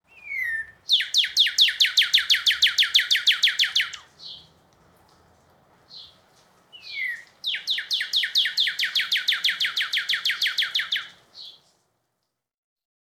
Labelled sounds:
Northern Cardinal (Cardinalis cardinalis)
- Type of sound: song, subsong
- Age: adult
- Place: Toronto, Toronto Division, Ontario, Canada
- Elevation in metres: 120
- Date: 2018-05-22 06:00
- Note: Neumann KMR82i (mid/side with Audio Technica AT875r). Tree in backyard